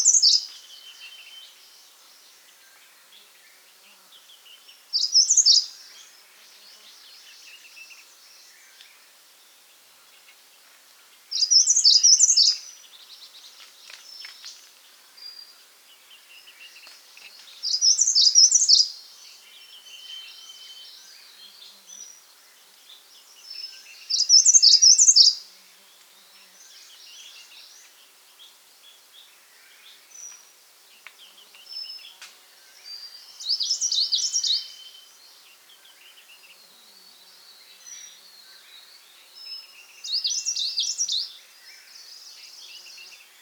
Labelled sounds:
Davison's Leaf Warbler (Phylloscopus intensior)
- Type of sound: song